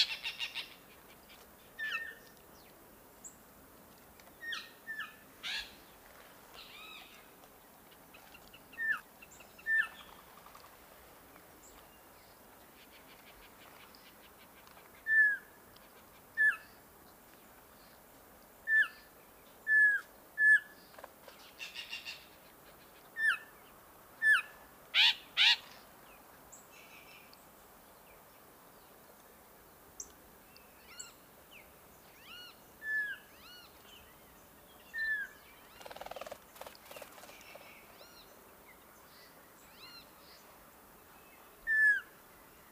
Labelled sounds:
Audubon's Oriole (Icterus graduacauda)
- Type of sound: call